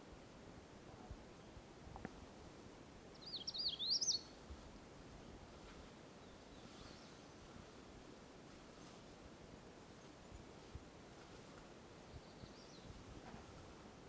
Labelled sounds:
Magnolia Warbler (Setophaga magnolia)
- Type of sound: song